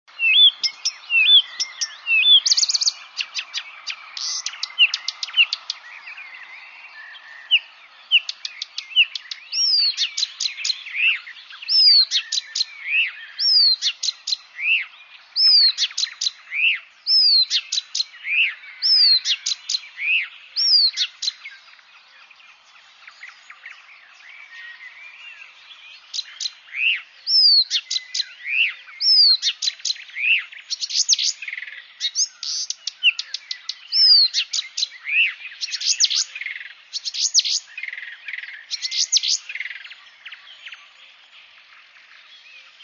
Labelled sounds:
Blyth's Reed Warbler (Acrocephalus dumetorum)
- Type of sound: imitation, song
- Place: Knivsta, Uppsala län, Sweden
- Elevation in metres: 10
- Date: 2015-06-06 04:00
- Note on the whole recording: SINR≥12dB Identified species being mimicked: Fieldfare 06:53.684, Common Chaffinch 34:46.467, Whinchat 00:04.407, Marsh Tit 16:01.581, Common Tern 21:42.636, Spotted Flycatcher 36:12.133, European Greenfinch 03:44.994, Eurasian Siskin 11:21.782, Yellowhammer 33:53.530, Common Blackbird 07:12.437, Barn Swallow 00:44.483, Eurasian woodcock 11:07.219, Eurasian Nuthatch 16:02.980, European robin 08:55.241, Redwing 15:35.808, Common Starling 33:31.300, Long-tailed Tit 01:25.494, White Wagtail 09:12.516, Great Tit 34:18.771, Tree Pipit 23:15.287, Common Whitethroat 20:01.527, Water rail 30:43.723. Recurring sounds that are unidentified: Fieldfare? 10:38.965, Eurasian Blue Tit? 30:01.662, Femfallton 28:03.345, Fyrstigton 26:31.358, Siskin-like2 26:43.491, Siskin-like3 19:31.830, Klick 21:10.456, Common Blackbird? 06:39.965, Pipit2? 32:00.528, Riu 25:50.951, Common rosefinch like2 18:58.500, Sie-tjabb 11:29.811, Slisli-krr 00:37.097, Tacktack-räu 24:27.768, Great Tit? 15:39.840, Willow Tit? 21:27.339, Tu-li 06:54.309, Tu-li3 01:09.138, Zi-dädädä 12:34.071